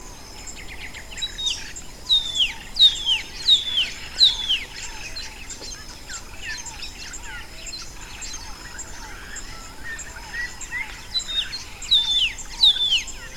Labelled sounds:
Vermilion Cardinal (Cardinalis phoeniceus)
- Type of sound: song
- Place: Peninsula de Araya, Sucre, Venezuela
- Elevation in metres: 0
- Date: 2003-07-28 06:45
- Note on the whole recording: ID certainty 100%. (Archiv. tape 172 side B track 21 seq. A)